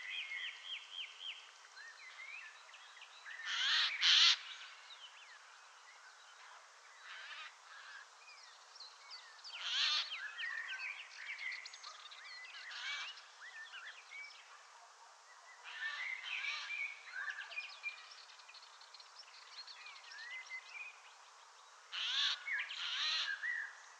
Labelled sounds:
Eurasian Jay (Garrulus glandarius)
- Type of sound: call